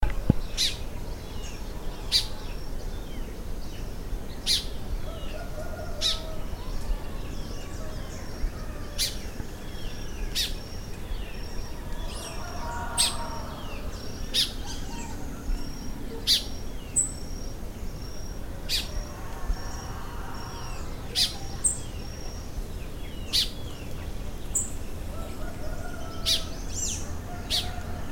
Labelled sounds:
Crimson-backed Tanager (Ramphocelus dimidiatus)
- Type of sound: call
- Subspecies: dimidiatus
- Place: Anapoima, Cundinamarca, Colombia
- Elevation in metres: 700
- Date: 2017-11-12 07:17